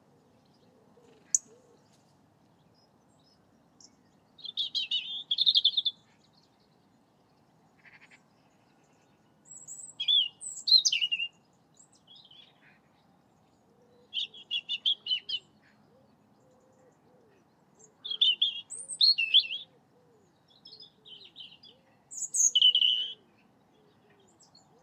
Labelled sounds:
European Robin (Erithacus rubecula)